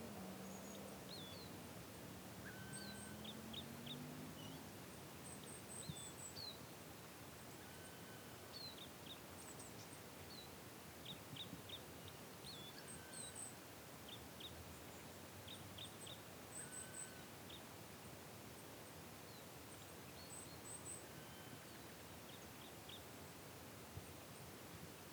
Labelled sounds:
Red Crossbill (Loxia curvirostra)